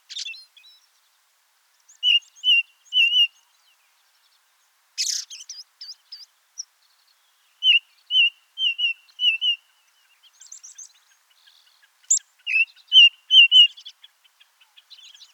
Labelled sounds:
Ring Ouzel (Turdus torquatus)
- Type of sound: song